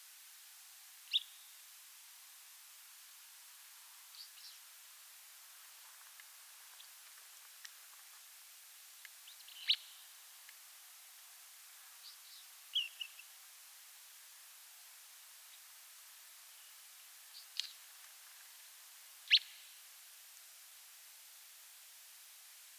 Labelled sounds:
Willow Flycatcher (Empidonax traillii)